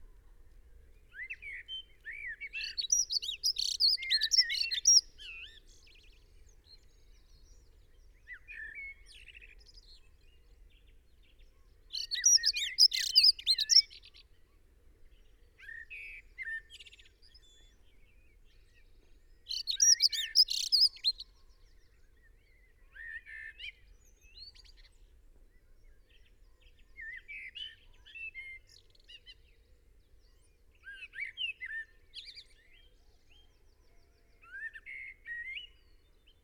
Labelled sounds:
Dunnock (Prunella modularis)
- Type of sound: song
- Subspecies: modularis
- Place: Ryedale District, (near Helperthorpe), North Yorkshire, England, United Kingdom
- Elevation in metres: 80
- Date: 2019-03-30 05:03